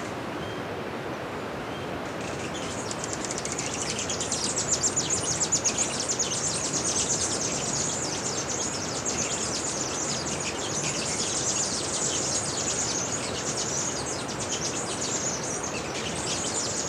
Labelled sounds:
Tyrian Metaltail (Metallura tyrianthina)
- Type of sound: call